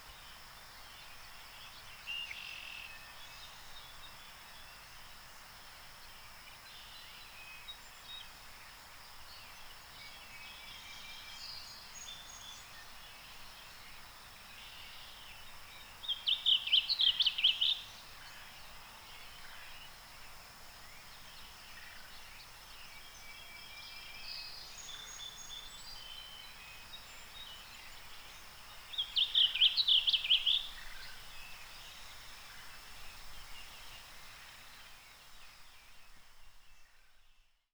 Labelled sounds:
Blue Grosbeak (Passerina caerulea)
- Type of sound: song